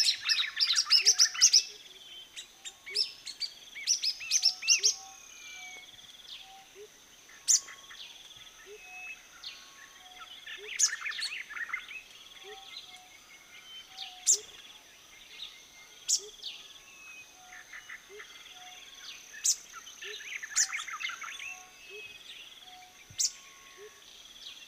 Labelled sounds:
Sierra Leone Prinia (Schistolais leontica)